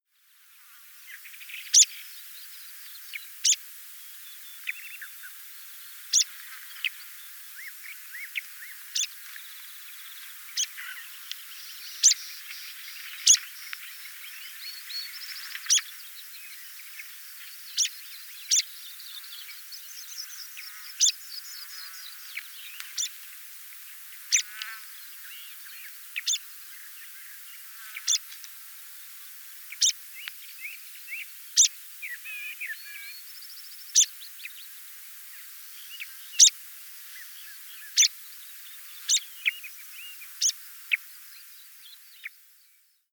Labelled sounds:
Sprague's Pipit (Anthus spragueii)
- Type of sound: flight call
- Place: 4 km E of St. Marie, Valley County, Montana, United States
- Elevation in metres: 750
- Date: 2015-06-26
- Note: Field Number: MT2015 JRS 45; short grass prairie